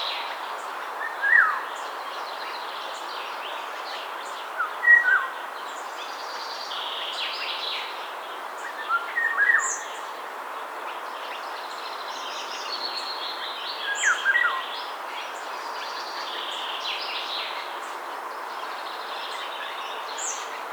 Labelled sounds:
Eurasian Golden Oriole (Oriolus oriolus)